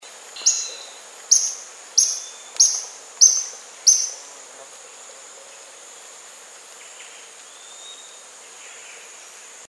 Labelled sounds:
Spotted Tody-Flycatcher (Todirostrum maculatum)
- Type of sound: song
- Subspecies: diversum
- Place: Careiro da Varzea, AM, Brazil
- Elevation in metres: 20
- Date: 2006-01-29 10:30
- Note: First few notes were cut off